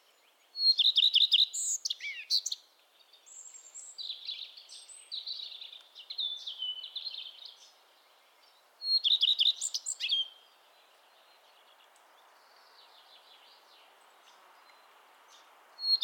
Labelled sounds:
Common Redstart (Phoenicurus phoenicurus)